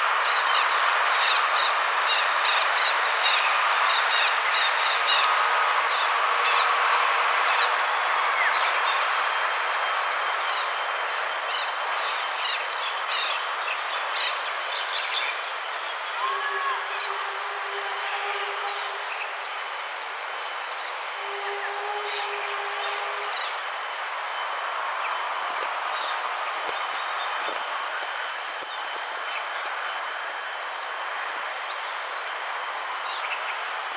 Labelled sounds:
Long-tailed Parakeet (Psittacula longicauda)
- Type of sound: flight call
- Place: Telok Blangah Hill Park, Singapore
- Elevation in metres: 40
- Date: 2019-03-13 14:26